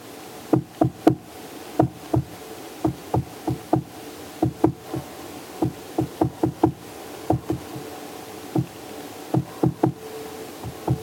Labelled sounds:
Black Woodpecker (Dryocopus martius)
- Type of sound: drumming